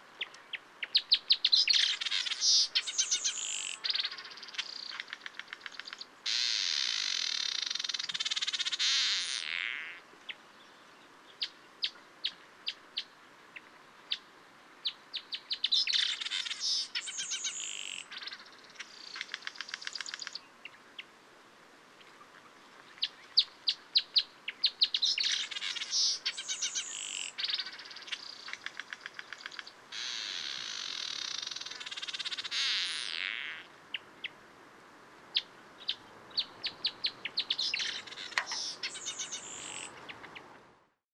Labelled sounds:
Southern Masked Weaver (Ploceus velatus)
- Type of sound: song